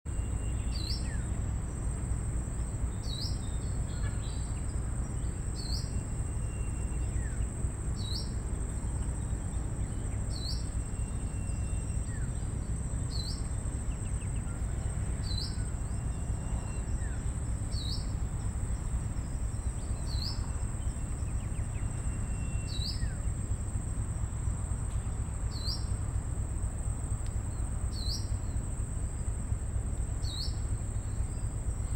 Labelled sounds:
Brown-throated Sunbird (Anthreptes malacensis)
- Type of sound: call
- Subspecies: malacensis
- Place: Pedungan, Kota Denpasar, Bali, Indonesia
- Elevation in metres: 0
- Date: 2017-03-05 09:00
- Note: In mangrove